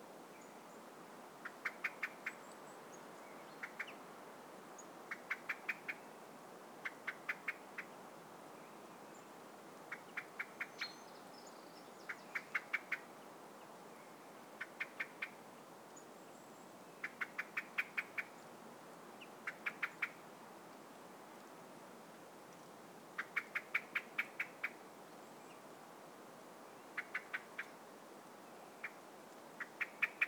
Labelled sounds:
Common Blackbird (Turdus merula)